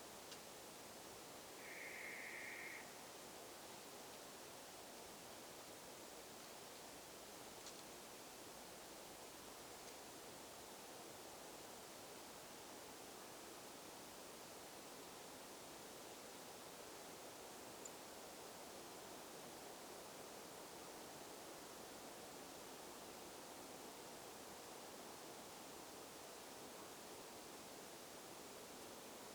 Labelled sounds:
Western Barn Owl (Tyto alba)
- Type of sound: nocturnal flight call
- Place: Arrondissement de Lons-le-Saunier (near La Tour-du-Meix), Jura, Bourgogne-Franche-Comté, France
- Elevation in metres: 550
- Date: 2021-02-28 21:00